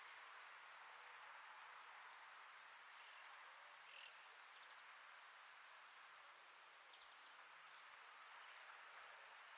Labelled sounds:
European Robin (Erithacus rubecula)
- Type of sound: call
- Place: Baix Camp (near Cambrils), Tarragona, Catalunya, Spain
- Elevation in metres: 0
- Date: 2021-01-16 10:30
- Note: high-pass filtered at 2KHz